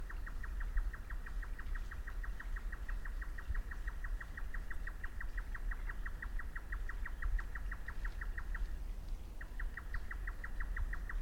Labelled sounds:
Grey Nightjar (Caprimulgus jotaka)
- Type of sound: song
- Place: Gangneung, Gangwon-do, South Korea
- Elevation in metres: 280
- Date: 2020-06-04 22:50